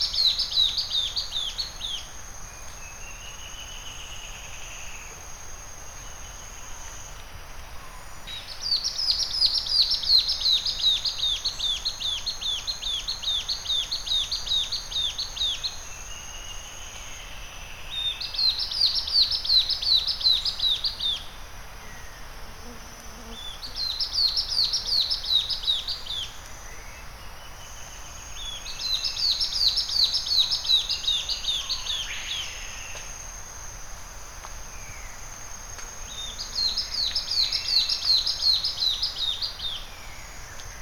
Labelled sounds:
Spot-backed Antbird (Hylophylax naevius)
- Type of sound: song